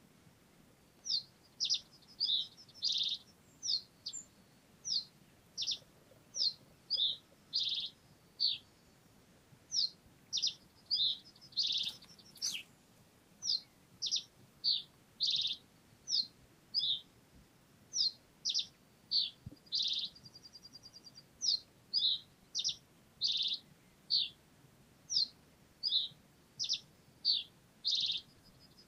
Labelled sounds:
Common Reed Bunting (Emberiza schoeniclus)
- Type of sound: song